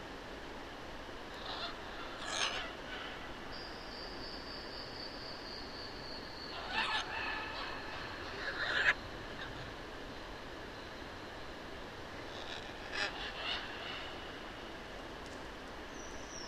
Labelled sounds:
Military Macaw (Ara militaris)
- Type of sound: call